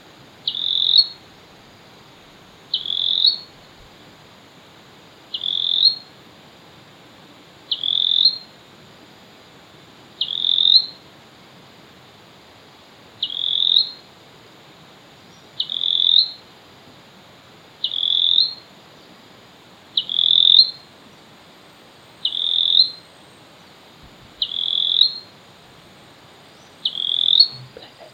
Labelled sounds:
Dark-necked Tailorbird (Orthotomus atrogularis)
- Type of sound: call
- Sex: male
- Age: adult
- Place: Kledang Saiong Forest Eco Park (near Ipoh), Perak, Malaysia
- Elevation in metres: 110
- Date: 2022-05-05 10:00
- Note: A male calling loudly as another male came into its territory with its plumage ruffled. 2 different call recording attached